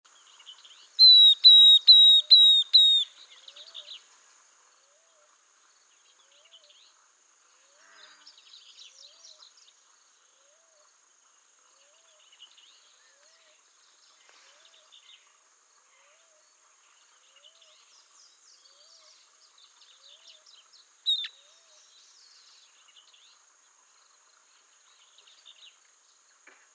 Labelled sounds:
Northern Beardless Tyrannulet (Camptostoma imberbe)
- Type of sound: call, song, interaction calls
- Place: San Bernardino National Wildlife Refuge, Cochise County, Arizona, United States
- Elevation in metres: 1100
- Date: 2023-06-24 06:47